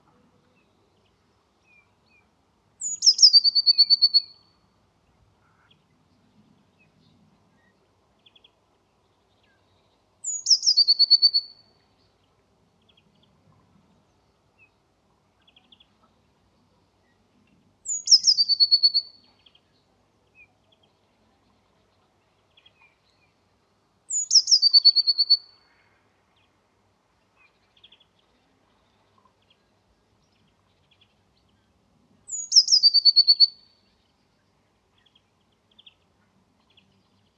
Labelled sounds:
Eurasian Blue Tit (Cyanistes caeruleus)
- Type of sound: song